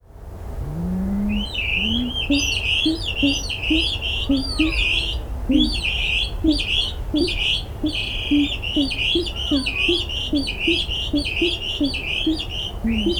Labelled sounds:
Plumbeous Rail (Pardirallus sanguinolentus)
- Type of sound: begging call, song, collective song
- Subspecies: landbecki
- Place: Tranque La Cadellada, Batuco, Región Metropolitana, Chile
- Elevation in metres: 500
- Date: 2017-07-16 19:00